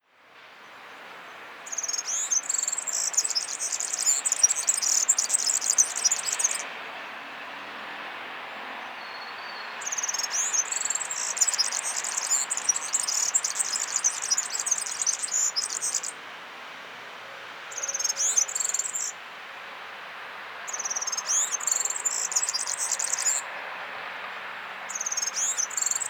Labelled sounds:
European Serin (Serinus serinus)
- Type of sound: song
- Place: Marseille, Bouches-du-Rhône, Provence-Alpes-Côte d'Azur, France
- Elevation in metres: 120
- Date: 2015-02-22 18:30
- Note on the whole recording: Sennheiser ME66 + FEL 3.5 MX + Sony M10; high-pass filter (3000Hz, 6dB)